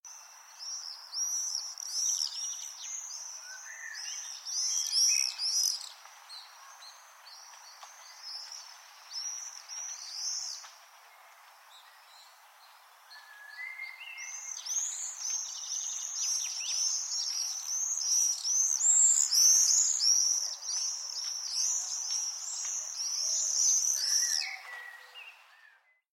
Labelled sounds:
Common Swift (Apus apus)
- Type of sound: flight call
- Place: Bern, Bern, Bern, Switzerland
- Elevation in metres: 550
- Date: 2017-07-03 21:00
- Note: birds of same colony as XC380251